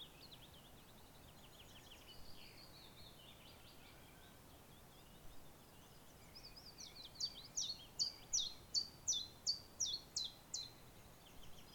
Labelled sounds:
Common Chiffchaff (Phylloscopus collybita)
- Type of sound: song